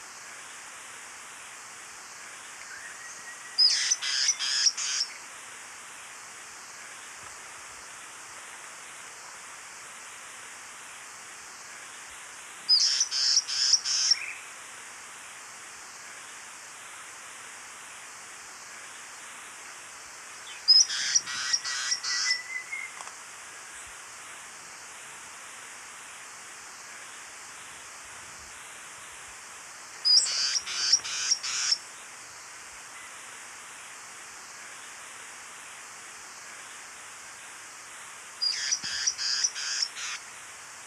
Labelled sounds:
Rufous-tailed Antbird (Drymophila genei)
- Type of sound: song